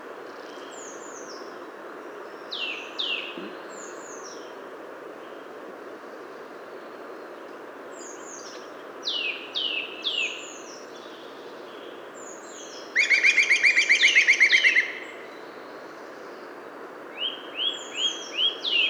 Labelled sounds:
Iberian Green Woodpecker (Picus sharpei)
- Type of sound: song